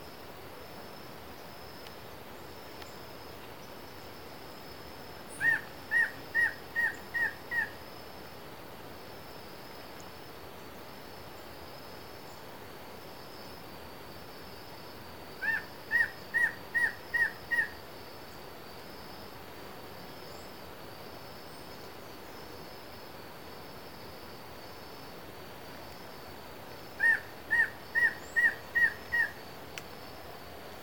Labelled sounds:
Uniform Antshrike (Thamnophilus unicolor)
- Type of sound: song
- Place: El Carmen de Atrato, Chocó, Colombia
- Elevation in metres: 1900
- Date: 2018-06-14 08:30